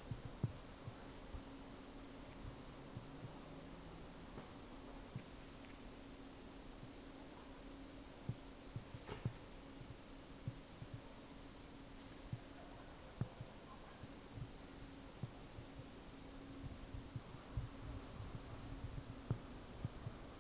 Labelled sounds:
Great Green Bush-cricket (Tettigonia viridissima)
- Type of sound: calling song